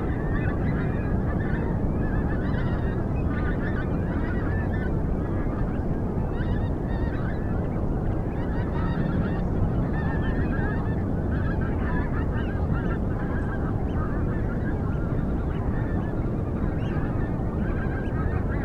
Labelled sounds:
Pink-footed Goose (Anser brachyrhynchus)